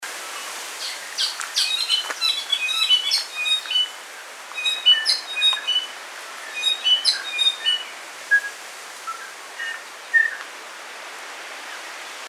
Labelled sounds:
North Island Saddleback (Philesturnus rufusater)
- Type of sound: call, song
- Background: Tui (Prosthemadera novaeseelandiae)
- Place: Tiritiri Matangi Island, New Zealand
- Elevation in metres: 60
- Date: 2014-11-12 12:30
- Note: Natural vocalizations from an unseen pair in understory of low (3m tall) ridgetop woodland, probably from near ground